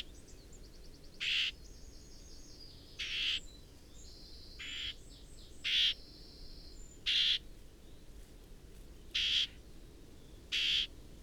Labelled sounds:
Common Whitethroat (Curruca communis)
- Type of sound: call